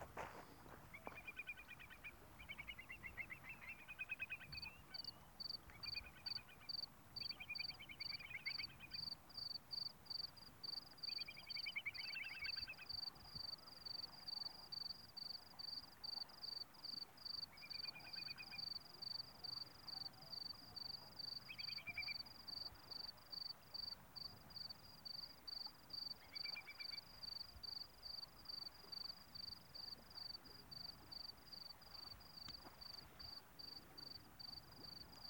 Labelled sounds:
Eurasian Whimbrel (Numenius phaeopus)
- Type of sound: call
- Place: Iwik, Mauritania
- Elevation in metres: 0
- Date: 2017-01-21 19:52